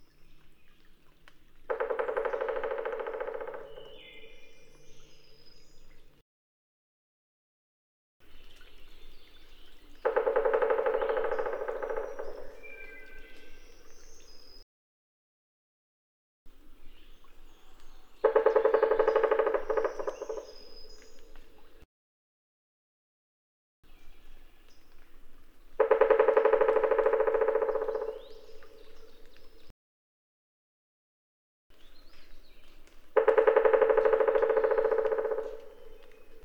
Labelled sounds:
Pileated Woodpecker (Dryocopus pileatus)
- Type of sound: drumming
- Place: Schoolhouse Gap Trail, Great Smoky Mountains NP, Tennessee, United States
- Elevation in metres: 490
- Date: 2008-05-22 06:43
- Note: Intervals shortened. A single bird was drumming about once per minute